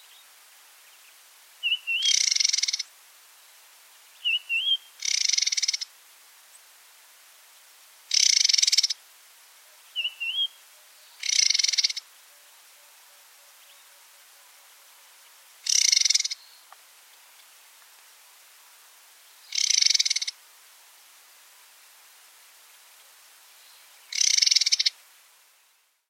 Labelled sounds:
White-browed Scrub Robin (Cercotrichas leucophrys)